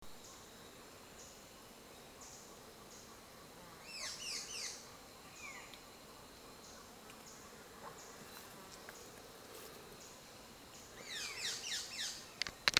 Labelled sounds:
Carmiol's Tanager (Chlorothraupis carmioli)
- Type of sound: song
- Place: Krausirpi, Gracias a Dios Department, Honduras
- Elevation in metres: 80
- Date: 2017-03-28 08:00